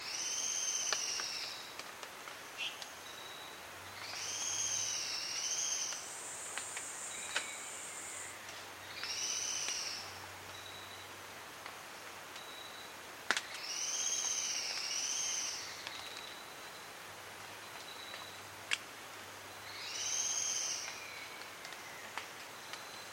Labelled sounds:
Moss-backed Tanager (Bangsia edwardsi)